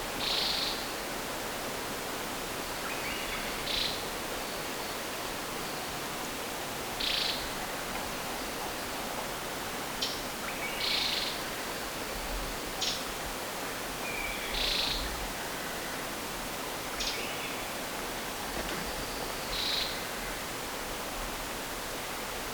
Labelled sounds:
Cinnamon Bracken Warbler (Bradypterus cinnamomeus)
- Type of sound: call
- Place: Suni camp surroundings, daily trips, Chita Forest, southern Udzungwa Scarp, Tanzania
- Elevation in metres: 1651
- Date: 2019-07-13 11:19